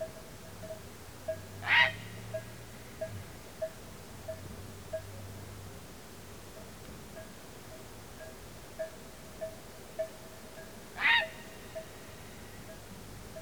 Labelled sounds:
Grey Heron (Ardea cinerea)
- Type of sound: nocturnal flight call
- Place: Lasseubetat, Pyrénées-Atlantiques, Nouvelle-Aquitaine, France
- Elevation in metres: 300
- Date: 2023-07-31 02:42